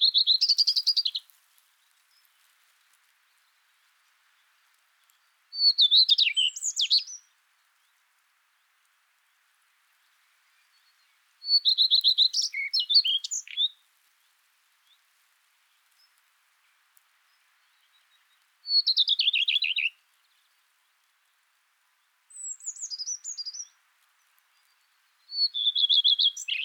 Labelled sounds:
Common Redstart (Phoenicurus phoenicurus)
- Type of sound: song